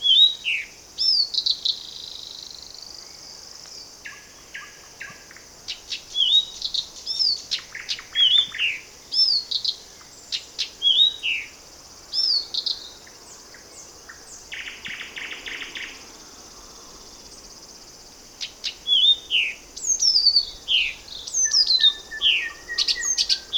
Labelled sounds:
Blyth's Reed Warbler (Acrocephalus dumetorum)
- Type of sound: song